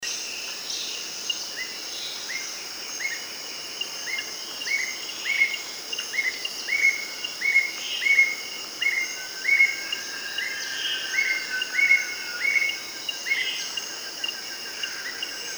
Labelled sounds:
Bright-rumped Attila (Attila spadiceus)
- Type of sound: song
- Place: São Gabriel da Cachoeira, Amazonas, Brazil
- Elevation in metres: 70
- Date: 1998-12-19 06:45
- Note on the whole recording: right bank of rio Negro -igapó forest